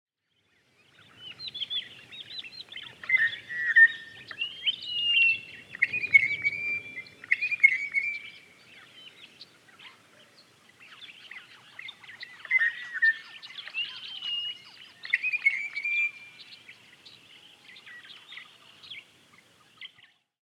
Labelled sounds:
Spiny-cheeked Honeyeater (Acanthagenys rufogularis)
- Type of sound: song
- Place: Sturt NP, Olive Downs area, New South Wales, Australia
- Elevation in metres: 190
- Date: 2020-08-27 07:30